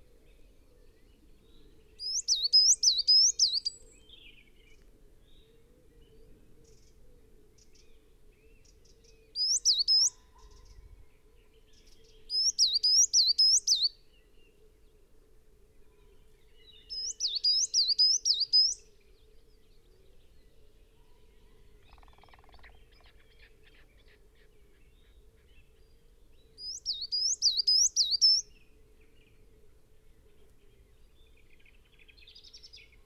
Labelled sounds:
Coal Tit (Periparus ater)
- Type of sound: call